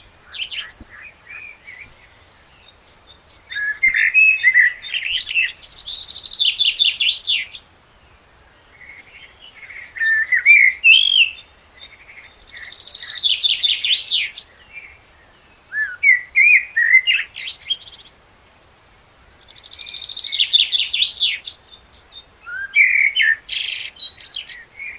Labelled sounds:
Common Blackbird (Turdus merula)
- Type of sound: song